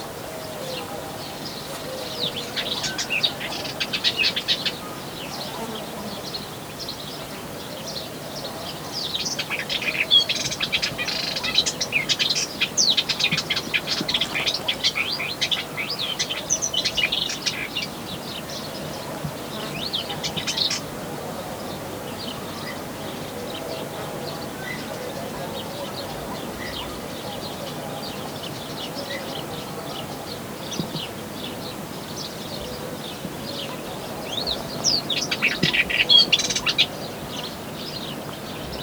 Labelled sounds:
Menetries's Warbler (Curruca mystacea)
- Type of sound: song
- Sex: male
- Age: adult
- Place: Nizip, Gaziantep, Turkey
- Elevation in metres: 340
- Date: 2023-05-10 10:30